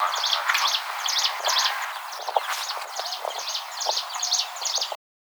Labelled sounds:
Jungle Prinia (Prinia sylvatica)
- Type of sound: song
- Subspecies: sylvatica
- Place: Near Gir Forest NP, Gujarat, India
- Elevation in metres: 360
- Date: 2018-09-01 11:00